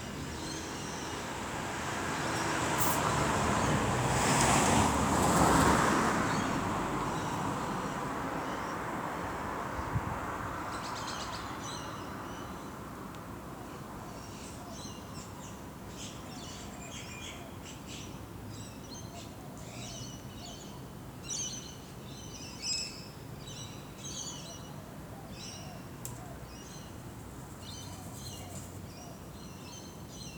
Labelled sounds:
Common Myna (Acridotheres tristis)
- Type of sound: song